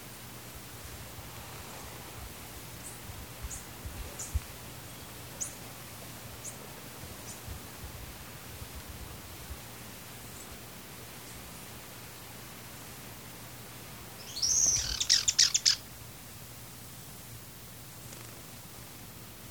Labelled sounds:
Jelski's Chat-Tyrant (Silvicultrix jelskii)
- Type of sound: call